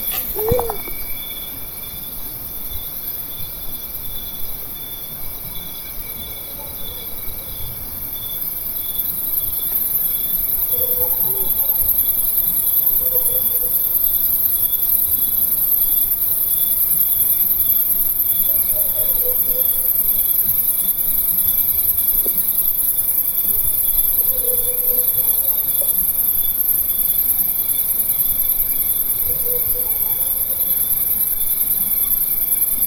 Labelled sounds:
Striped Owl (Asio clamator)
- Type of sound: song
- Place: Pitalito, Huila, Colombia
- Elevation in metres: 1300
- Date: 2021-12-01 11:53